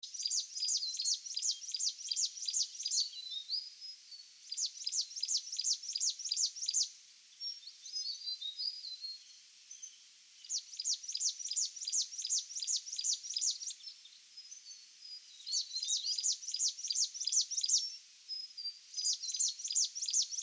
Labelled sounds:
Chinese Leaf Warbler (Phylloscopus yunnanensis)
- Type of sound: song
- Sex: male
- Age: adult
- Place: Hubei Province Shen Nongjia NR, China
- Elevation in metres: 2000
- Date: 2021-05-17 06:33